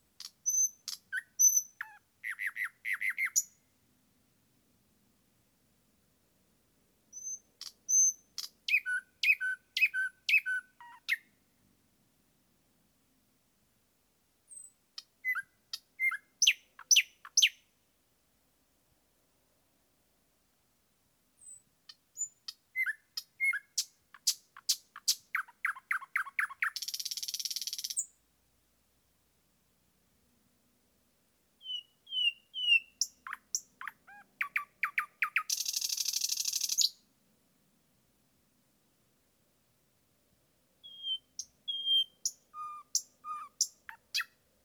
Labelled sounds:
Thrush Nightingale (Luscinia luscinia)
- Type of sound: song